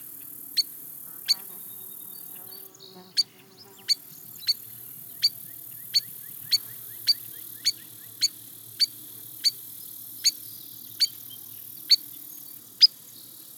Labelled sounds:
Spotted Sandpiper (Actitis macularius)
- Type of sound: call